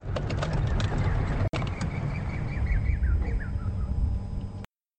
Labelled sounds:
Black Cuckoo (Cuculus clamosus)
- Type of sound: call
- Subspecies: clamosus
- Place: Sabi Sand Game Reserve (near Kruger Park), Mpumalanga, South Africa
- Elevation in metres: 400
- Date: 2015-02-03